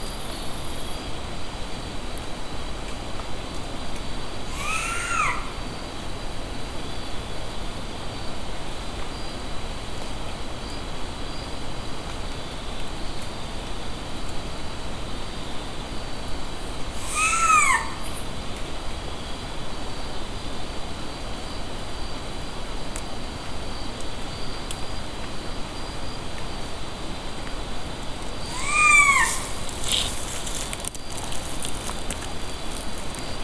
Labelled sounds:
Black-and-white Owl (Strix nigrolineata)
- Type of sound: call